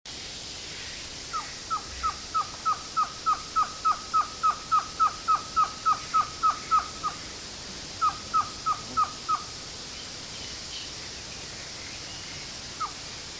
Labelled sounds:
Green-backed Trogon (Trogon viridis)
- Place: PNN Chiribiquete, cunaré- Amú, Colombia
- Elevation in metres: 350
- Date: 2001-01-02